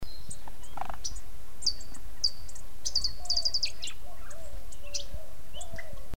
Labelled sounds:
California Towhee (Melozone crissalis)
- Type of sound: song
- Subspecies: albigula
- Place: Sierra Los Pinos above San Antonio de la Sierra, Baja Sur, Mexico
- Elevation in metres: 1300
- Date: 2007-03-20 07:40
- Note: near GPS 23° 36.890’ 109° 54.992’